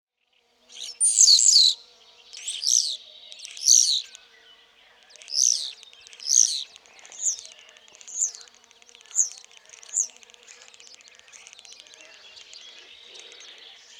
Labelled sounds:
Common Starling (Sturnus vulgaris)
- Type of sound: song
- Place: Svalovychi, Lyubeshivs'kyi district, Volyn Oblast, Ukraine
- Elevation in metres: 140
- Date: 2023-05-17 10:10